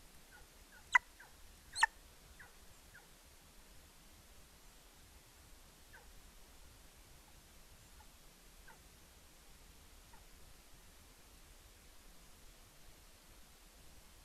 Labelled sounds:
Golden Eagle (Aquila chrysaetos)
- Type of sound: call